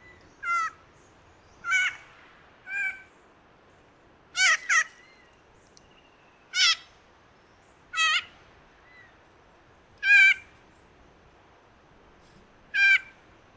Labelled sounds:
Green Rosella (Platycercus caledonicus)
- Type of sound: call